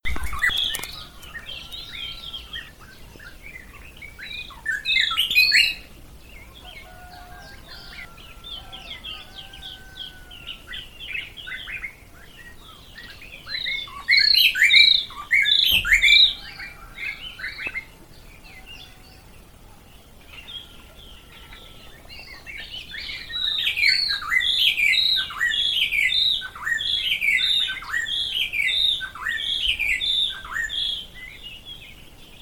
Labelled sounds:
White-browed Robin-Chat (Cossypha heuglini)
- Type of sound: song
- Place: Kerio View, Kenya
- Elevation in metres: 2350
- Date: 2010-09-08